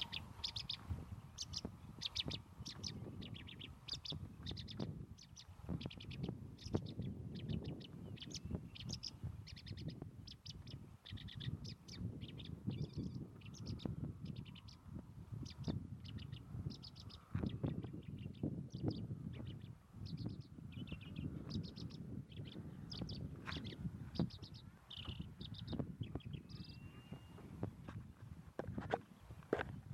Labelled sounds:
Melodious Lark (Mirafra cheniana)
- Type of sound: song